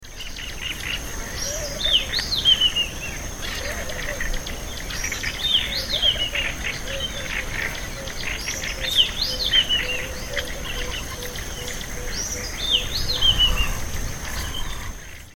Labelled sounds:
Brown-backed Scrub Robin (Cercotrichas hartlaubi)
- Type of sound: song
- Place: Réserve de la Rusizi, Burundi
- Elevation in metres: 770
- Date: 2011-01-30 09:30